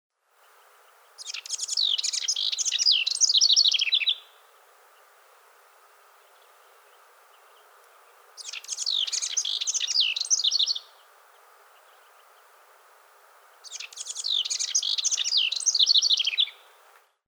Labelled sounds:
House Wren (Troglodytes aedon)
- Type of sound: song
- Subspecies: parkmanii
- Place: west of Thorp, WA, United States
- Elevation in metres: 678
- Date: 2009-02-05 10:50